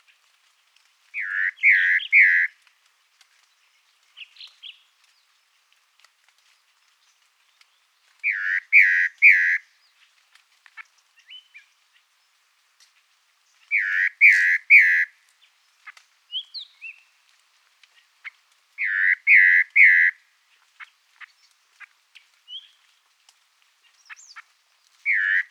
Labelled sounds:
Spot-breasted Parrotbill (Paradoxornis guttaticollis)
- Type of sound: song